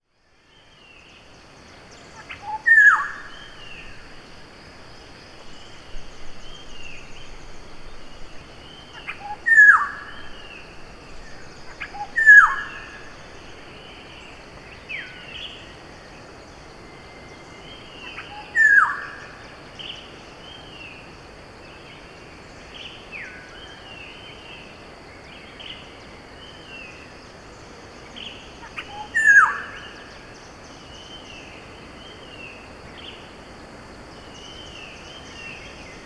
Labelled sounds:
Black-hooded Oriole (Oriolus xanthornus)
- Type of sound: song
- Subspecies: xanthornus
- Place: Thikhong Substation, Thung Yai Naresuan Wildlife Sanctuary, Thailand
- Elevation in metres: 800
- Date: 2017-04-16 08:00